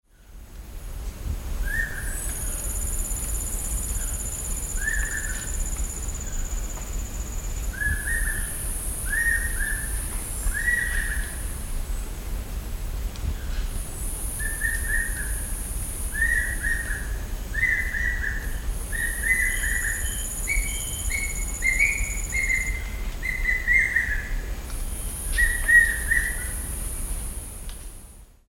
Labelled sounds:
Ornate Hawk-Eagle (Spizaetus ornatus)
- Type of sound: call, song
- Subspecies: vicarius
- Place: Esmeraldas: Playa de Oro, village and vicinity, Río Santiago, Ecuador
- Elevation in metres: 300
- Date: 1997-06-22